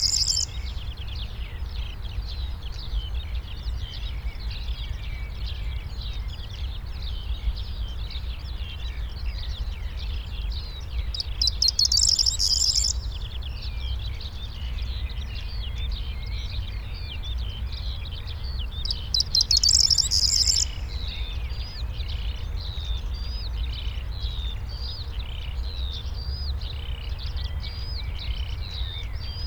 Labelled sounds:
Corn Bunting (Emberiza calandra)